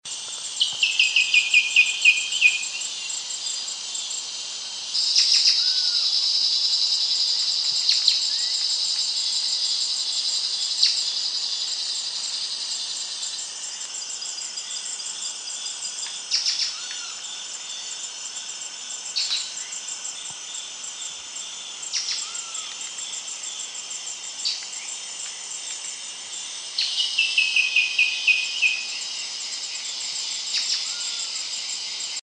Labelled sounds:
Elegant Woodcreeper (Xiphorhynchus elegans)
- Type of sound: call, song
- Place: Igarapé São José, Parque Nacional da Amazônia, Itaituba, Pará, Brazil
- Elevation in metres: 50
- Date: 2012-08-02 18:50
- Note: DCB 659-7